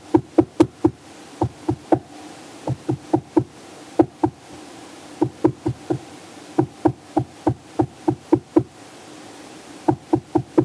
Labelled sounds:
Black Woodpecker (Dryocopus martius)
- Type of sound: drumming